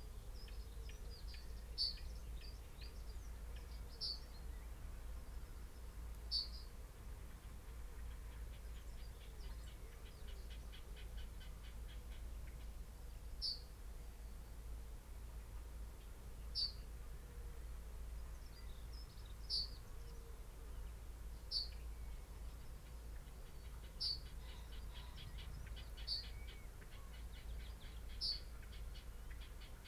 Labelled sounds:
Yellowhammer (Emberiza citrinella)
- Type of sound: call